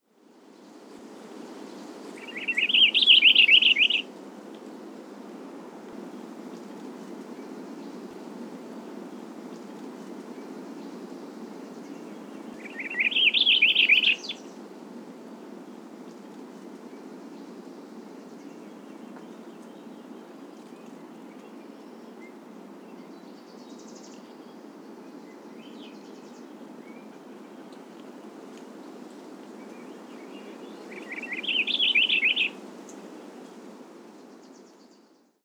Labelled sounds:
Purple Finch (Haemorhous purpureus)
- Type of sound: song
- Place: Los Osos, Montana de Oro State Park, Coon Creek Trail, California, United States
- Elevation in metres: 50
- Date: 2020-05-21 12:31